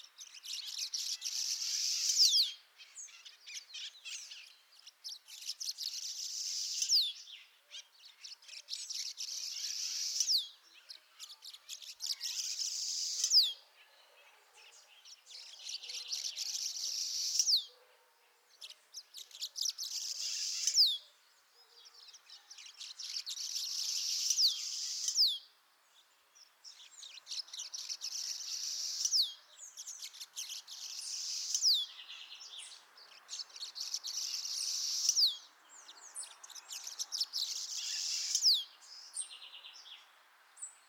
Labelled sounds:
Blue-and-white Swallow (Pygochelidon cyanoleuca)